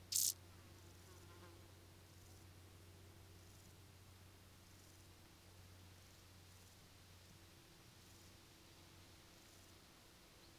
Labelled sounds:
Field Grasshopper (Chorthippus brunneus)